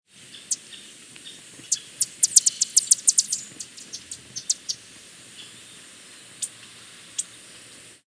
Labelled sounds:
Golden-hooded Tanager (Stilpnia larvata)
- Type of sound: call
- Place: La Selva biological station, Heredia, Costa Rica
- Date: 2010-03-14 11:10